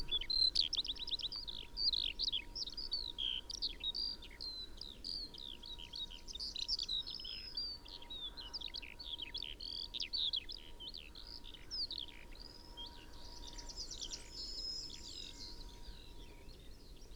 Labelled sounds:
Eurasian Skylark (Alauda arvensis)
- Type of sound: song
- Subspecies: arvensis
- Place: Ryedale District (near Helperthorpe), North Yorkshire, England, United Kingdom
- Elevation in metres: 80
- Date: 2022-07-03 07:32